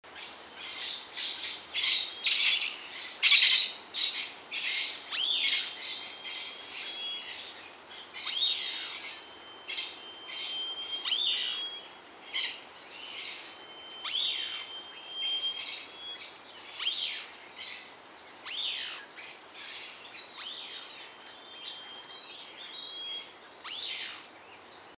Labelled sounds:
Large-tailed Antshrike (Mackenziaena leachii)
- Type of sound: call
- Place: Rio de Janeiro; Serra do Orgaos NP, Brazil
- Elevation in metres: 1000
- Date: 2002-09-12 11:31
- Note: Pedra do Sino trail. Montane forest